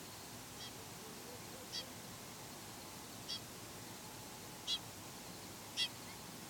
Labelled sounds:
Trumpeter Finch (Bucanetes githagineus)
- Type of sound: flight call, nocturnal flight call
- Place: Province de Boulemane, Fès-Meknès, Morocco
- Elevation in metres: 950
- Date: 2020-05-24 01:05